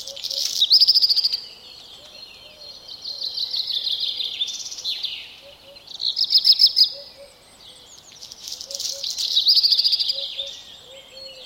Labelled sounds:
Black Redstart (Phoenicurus ochruros)
- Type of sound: song